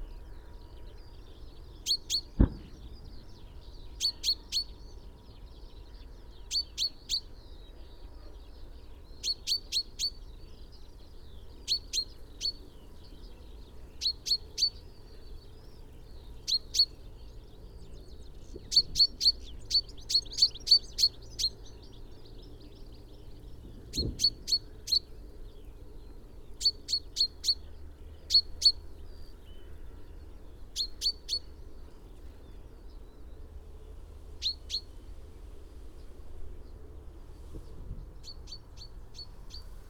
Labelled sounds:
Common Chaffinch (Fringilla coelebs)